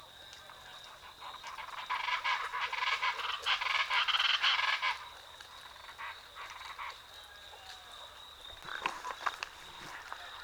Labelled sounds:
West Mexican Chachalaca (Ortalis poliocephala)
- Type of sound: song
- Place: San Agustín Etla, Oaxaca, Mexico
- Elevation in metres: 1800
- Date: 2020-08-13 09:00
- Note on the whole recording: wildtronics mono amplified Tascam Dr05 Audacity normalized - 10db aufilter for noise in low frecuency Open oak forest